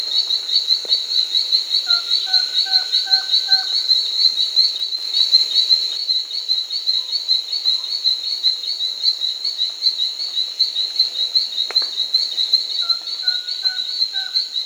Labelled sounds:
White-shouldered Antshrike (Thamnophilus aethiops)
- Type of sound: song
- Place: Iturralde, Departamento de La Paz, Bolivia
- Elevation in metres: 360
- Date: 2017-11-11 06:30